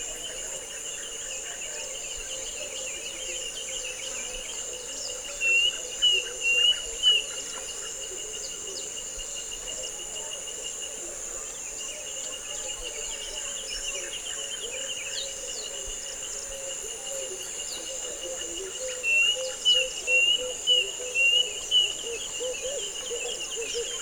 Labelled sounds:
Klaas's Cuckoo (Chrysococcyx klaas)
- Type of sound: song